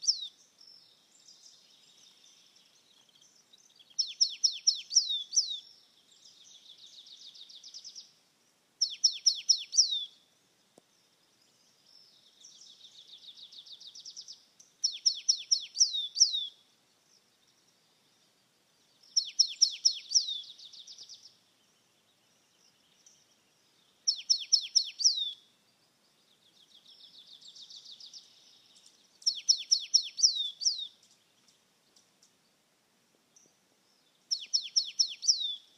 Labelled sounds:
Yellow-eyed Junco (Junco phaeonotus)
- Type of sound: song